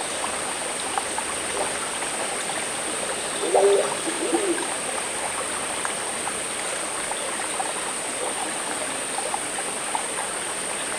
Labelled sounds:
Wompoo Fruit Dove (Ptilinopus magnificus)
- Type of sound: song